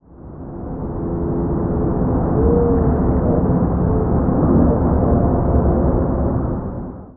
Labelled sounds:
Eared Dove (Zenaida auriculata)
- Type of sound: song
- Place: Tranque La Cadellada, Batuco, Región Metropolitana, Chile
- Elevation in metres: 500
- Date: 2019-06-23 11:30